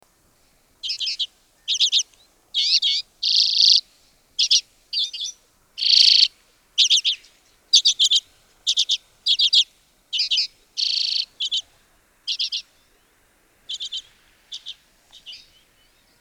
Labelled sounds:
Arctic Redpoll (Acanthis hornemanni)
- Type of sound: song
- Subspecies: exilipes
- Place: Cape Nome, Nome Census Area, Alaska, United States
- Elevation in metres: 100
- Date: 2013-05-22 14:15